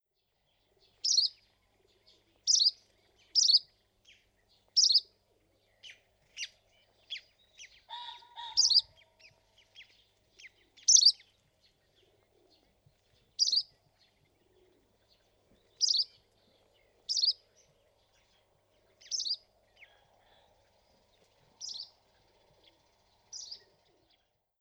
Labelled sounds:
Two-barred Warbler (Phylloscopus plumbeitarsus)
- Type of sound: call
- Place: Muraviovka Park, Russian Federation
- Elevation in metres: 120
- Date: 2016-05-24 06:22